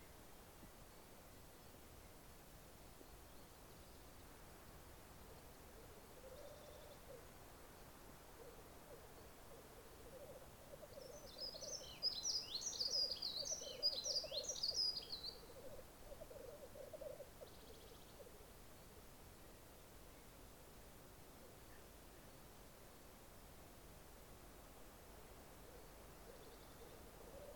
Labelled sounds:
Black Grouse (Lyrurus tetrix)
- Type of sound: song